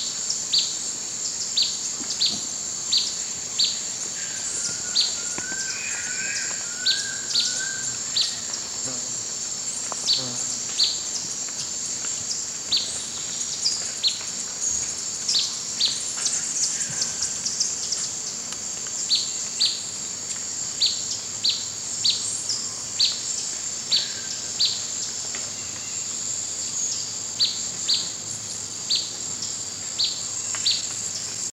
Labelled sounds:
Blackish Pewee (Contopus nigrescens)
- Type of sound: call